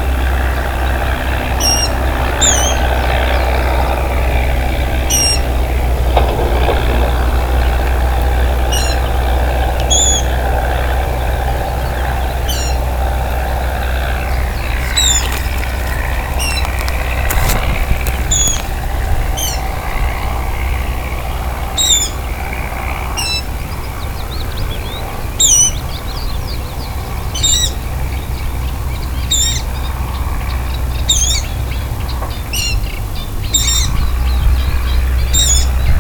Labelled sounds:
Water Rail (Rallus aquaticus)